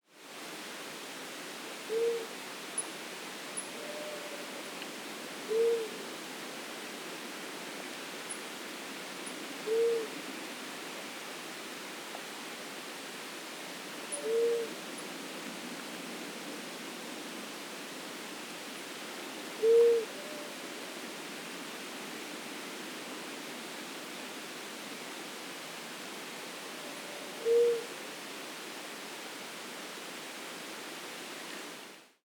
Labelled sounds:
Little Buttonquail (Turnix velox)
- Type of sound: song
- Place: White Cliffs, Central Darling Shire Council, New South Wales, Australia
- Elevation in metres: 160
- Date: 2020-08-24 22:30